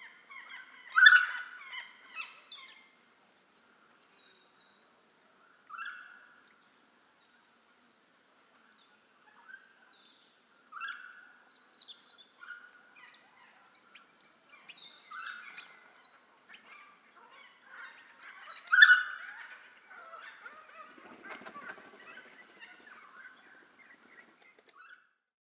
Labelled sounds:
Noisy Friarbird (Philemon corniculatus)
- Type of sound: call